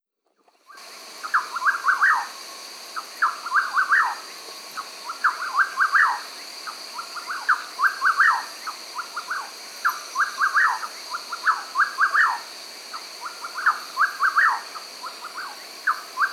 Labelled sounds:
Rufous Nightjar (Antrostomus rufus)
- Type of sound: song
- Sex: male
- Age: adult
- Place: Inajá, State of Paraná, Brazil
- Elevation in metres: 280
- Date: 2022-11-10 19:30